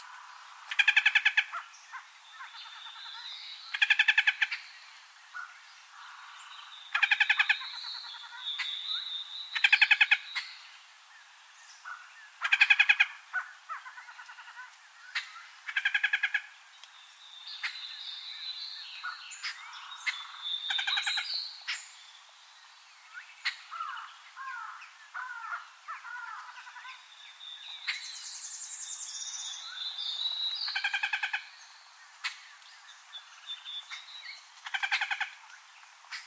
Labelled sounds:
Henna-hooded Foliage-gleaner (Clibanornis erythrocephalus)
- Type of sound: song
- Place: Jorupe reserve, east of Macará, Loja, Ecuador
- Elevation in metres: 700
- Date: 2015-01-18 10:00